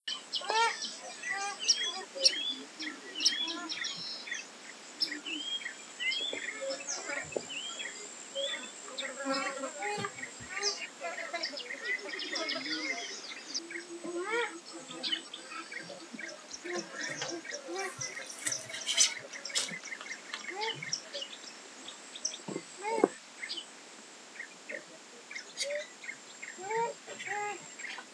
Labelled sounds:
African Swamphen (Porphyrio madagascariensis)
- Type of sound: call
- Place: Shakawe, Botswana
- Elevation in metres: 1000
- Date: 2016-09-15 17:00